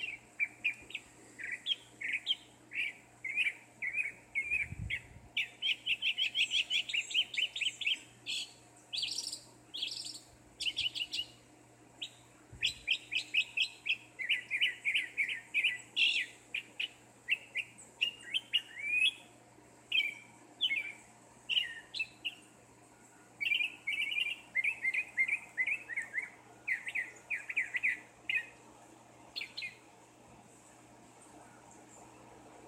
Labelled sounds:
Northern Mockingbird (Mimus polyglottos)
- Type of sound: song